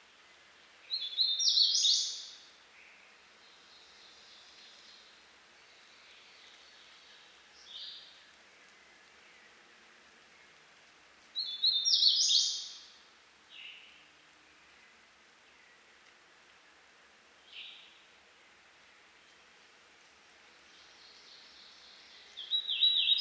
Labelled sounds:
Hooded Warbler (Setophaga citrina)
- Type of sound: song